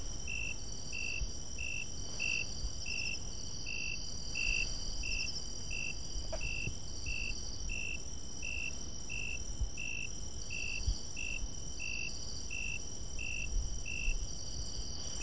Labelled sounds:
Oecanthus indicus
- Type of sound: calling song
- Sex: male
- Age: adult
- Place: Lampang, Doi Khun Tan, Thailand
- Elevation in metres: 900
- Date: 1993-09-16
- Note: Filename: 0698_2oe.wav; light: dark; tape no.: SO6/93; filter: cut below 500 Hz; + 3 Arten; M Beleg